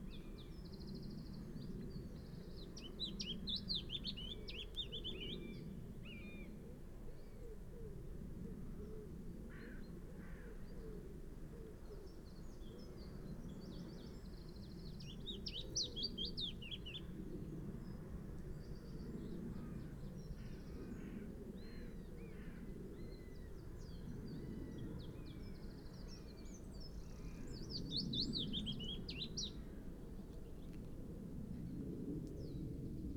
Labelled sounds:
Willow Warbler (Phylloscopus trochilus)
- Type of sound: song
- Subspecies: trochilus
- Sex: male
- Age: adult
- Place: Ryedale District, (near West Lutton), North Yorkshire, England, United Kingdom
- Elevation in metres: 100
- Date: 2019-08-06 07:53